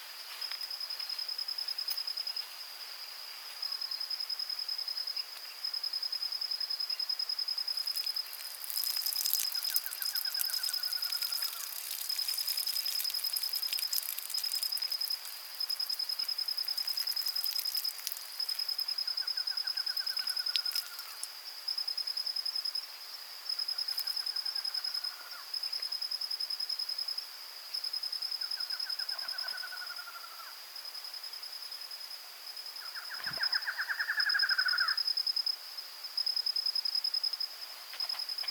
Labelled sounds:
Barred Antshrike (Thamnophilus doliatus)
- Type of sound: call